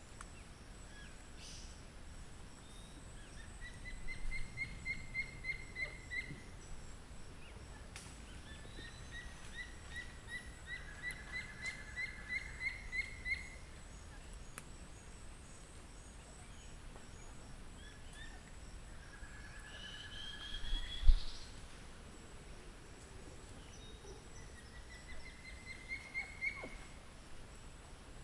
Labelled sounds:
Cocoa Woodcreeper (Xiphorhynchus susurrans)
- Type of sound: song